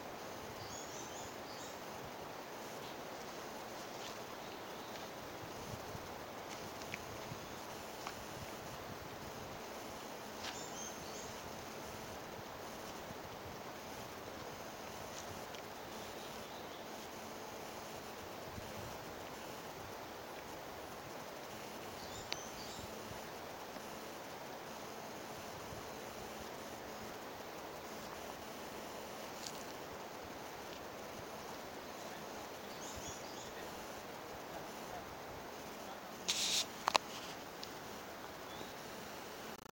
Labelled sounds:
Crested Ant Tanager (Habia cristata)